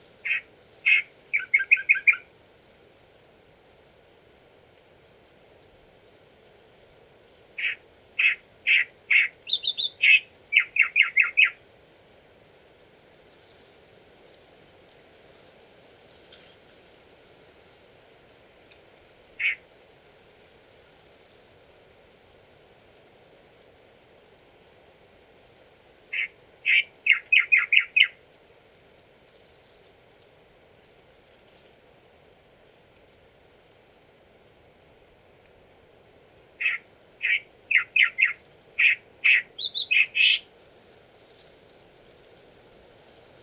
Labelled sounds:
Tuamotu Reed Warbler (Acrocephalus atyphus)
- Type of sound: song
- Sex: male
- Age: adult
- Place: Tuamotus Islands, The Tuamotu and Gambier Islands, France
- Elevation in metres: 0
- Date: 2021-01-22 17:00